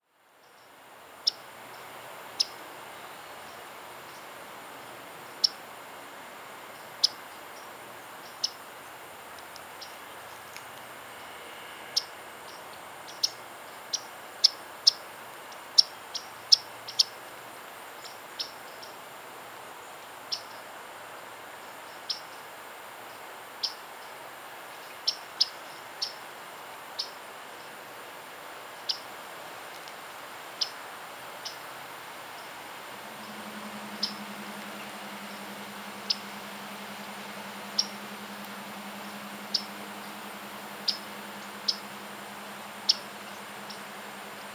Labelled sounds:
Myrtle Warbler (Setophaga coronata)
- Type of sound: call
- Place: Cahokia Mounds State Historic Site, United States
- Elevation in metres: 130
- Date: 2017-10-14 16:40